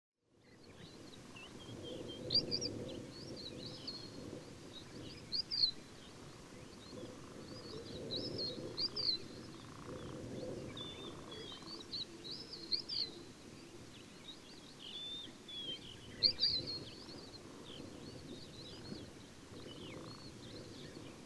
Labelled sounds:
Rufous-naped Lark (Mirafra africana)
- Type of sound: song
- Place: Minyanya plain, North-western province, Zambia
- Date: 2019-09-25 05:45